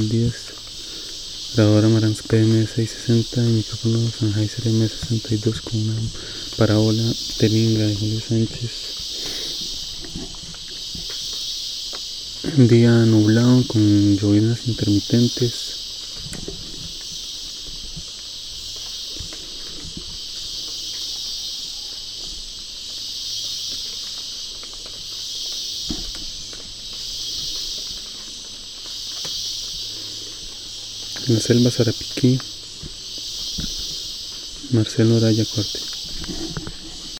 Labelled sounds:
Long-billed Hermit (Phaethornis longirostris)
- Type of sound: song